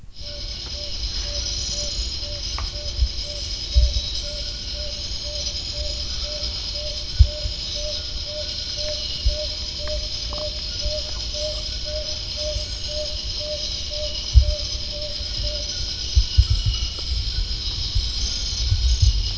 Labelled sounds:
Tawny-bellied Screech Owl (Megascops watsonii)
- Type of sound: song
- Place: Cocha Cashu Biological Station, Manu National Park, Peru
- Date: 2001-09-16
- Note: single long series. Habitat: Evergreen lowland forest, Flood plain forest. Ref: CC8A502